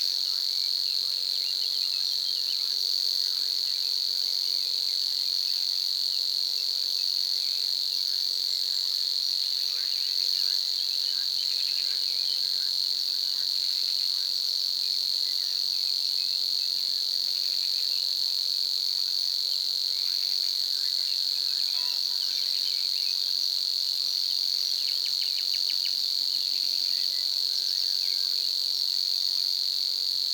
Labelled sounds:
Savi's Warbler (Locustella luscinioides)